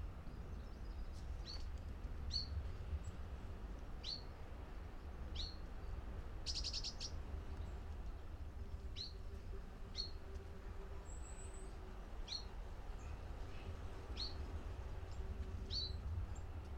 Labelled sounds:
Common Chiffchaff (Phylloscopus collybita)
- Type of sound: call